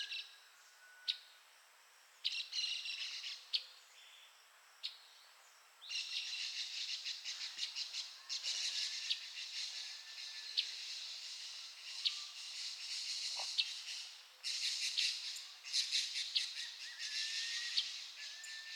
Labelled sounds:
Western Striolated Puffbird (Nystalus obamai)
- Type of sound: call